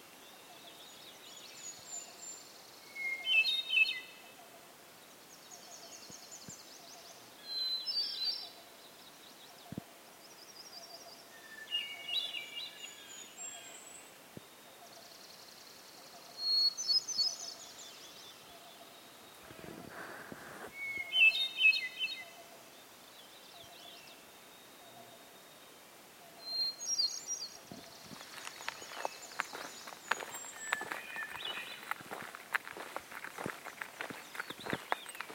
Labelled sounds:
Hermit Thrush (Catharus guttatus)
- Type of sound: song